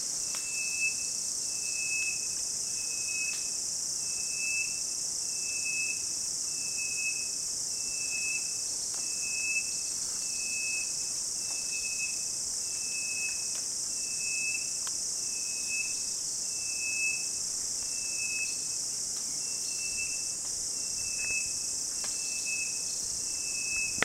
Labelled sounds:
Yellow-breasted Tailorbird (Orthotomus samarensis)
- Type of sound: song